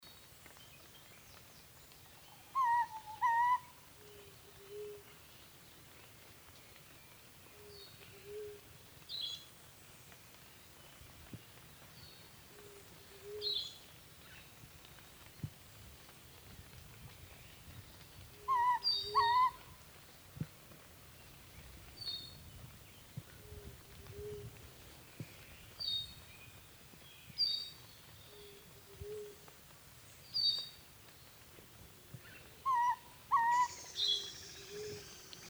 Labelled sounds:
White-throated Antpitta (Grallaria albigula)
- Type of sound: song
- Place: A 2 km al W de El Monolito, límite del PN Calilegua, Jujuy, Argentina
- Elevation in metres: 1700
- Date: 2016-10-19 08:00